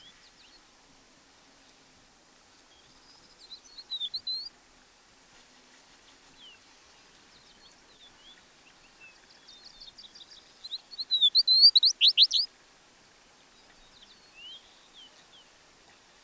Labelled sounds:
Smith's Longspur (Calcarius pictus)
- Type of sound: song